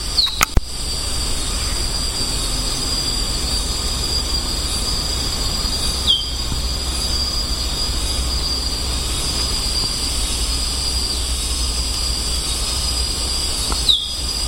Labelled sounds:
Bornean Whistler (Pachycephala hypoxantha)
- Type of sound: call
- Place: Silau Silau trail, Mount Kinabalu, Sabah, Borneo, Malaysia
- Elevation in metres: 1600
- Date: 2012-11-14 10:38